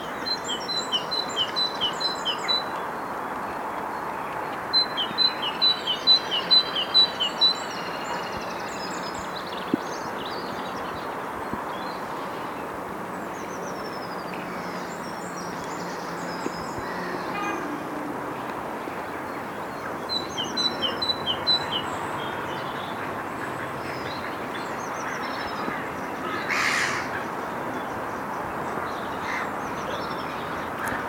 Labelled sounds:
Great Tit (Parus major)
- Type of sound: song
- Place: Cuskinny Marsh, County Cork, Ireland
- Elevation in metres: 0
- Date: 2018-02-14 14:30